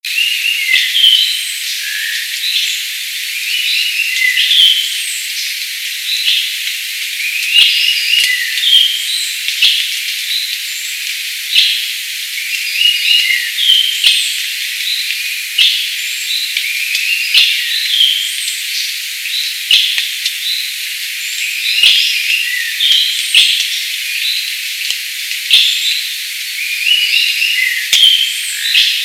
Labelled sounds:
African Goshawk (Accipiter tachiro)
- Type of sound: call
- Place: Nyumbanitu, Udzungwa Mts, Iringa Region, Tanzania
- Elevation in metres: 1530
- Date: 1992-03-28 06:20
- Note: Listen for the sharp single note calls